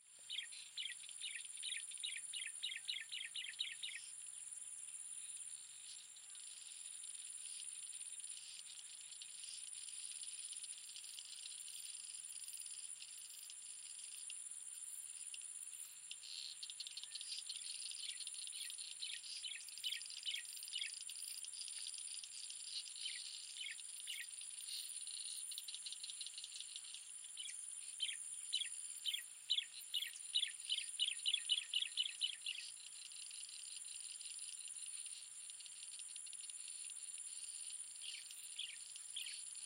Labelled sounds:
Little Rush Warbler (Bradypterus baboecala)
- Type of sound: song
- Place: Plaine du Sô, Abomey-Calavi, Benin
- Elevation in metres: 0
- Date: 2015-10-31 08:30
- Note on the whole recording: At least a dozen birds singing in the area, where an isolated population was discovered in 2012. A single bird singing here, different from XC288074. Subspecies to be determined